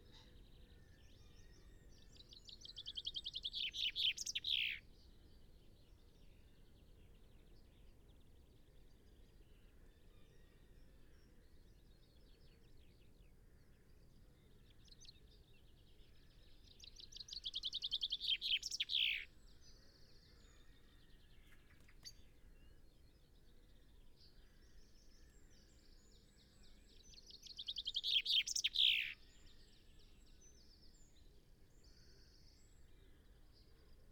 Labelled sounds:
Common Chaffinch (Fringilla coelebs)